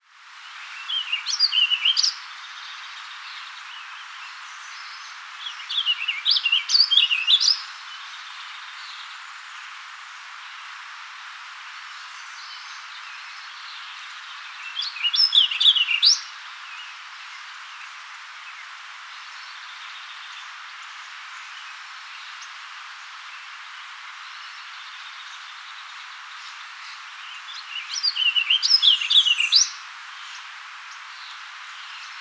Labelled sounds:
Warbling Vireo (Vireo gilvus)
- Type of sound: song
- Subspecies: gilvus
- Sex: male
- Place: Hull's Wood, Fish Creek Provincial Park, Alberta, Canada
- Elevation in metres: 1000
- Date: 2017-06-16 07:50